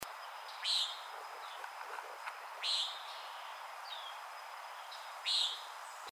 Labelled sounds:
Common Nighthawk (Chordeiles minor)
- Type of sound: song
- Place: Peveto Woods Sanctuary, Cameron Par., LA, United States
- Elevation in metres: 1
- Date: 2011-05-05 15:30
- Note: Natural vocalizations from a perched male in live oak (about 4m up). Off mic